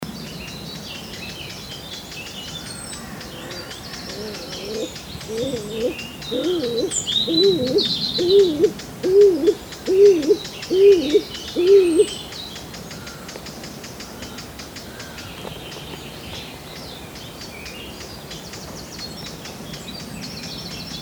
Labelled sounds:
Stock Dove (Columba oenas)
- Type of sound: song
- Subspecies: oenas
- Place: Hallands Väderö, Sweden
- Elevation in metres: 5
- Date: 2023-05-18 08:05